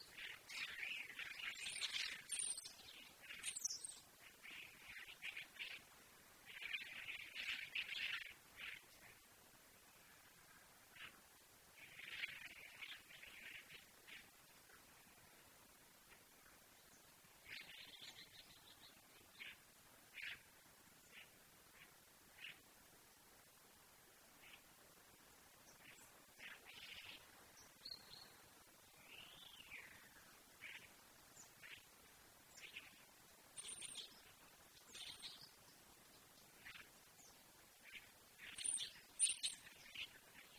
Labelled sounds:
Common Starling (Sturnus vulgaris)